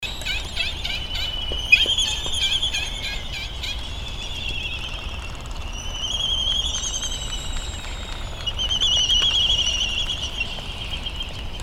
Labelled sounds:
Laysan Albatross (Phoebastria immutabilis)
- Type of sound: begging call, call, song
- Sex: female, male
- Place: Sand Island Midway Atoll, United States
- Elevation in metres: 10
- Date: 2012-03-13 04:00
- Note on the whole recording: Laysan albatross soundscape ... open mic